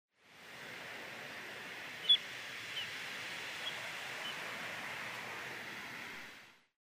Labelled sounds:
Piping Plover (Charadrius melodus)
- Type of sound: flight call
- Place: Jetty Park, Port Canaveral, Florida, United States
- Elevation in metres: 0
- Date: 2015-09-10 07:09
- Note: pair in flight shortly after takeoff, along beach